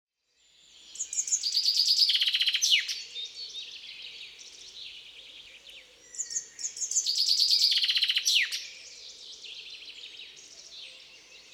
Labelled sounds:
Common Chaffinch (Fringilla coelebs)
- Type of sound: song
- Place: Velyki Berehy, Berehivs'kyi district, Zakarpattia Oblast, Ukraine
- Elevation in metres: 130
- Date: 2023-04-28 10:30